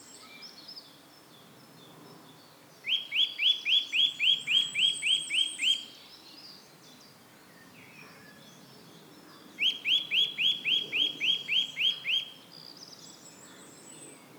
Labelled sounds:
Eurasian Nuthatch (Sitta europaea)
- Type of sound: song